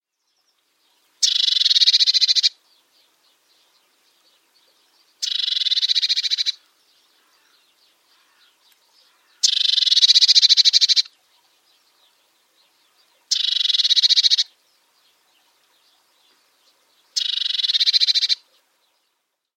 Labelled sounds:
Eurasian Blue Tit (Cyanistes caeruleus)
- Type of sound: song
- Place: Staupshaugen, Levanger, Nord-Trøndelag, Norway
- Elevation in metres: 20
- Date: 2018-03-27 09:30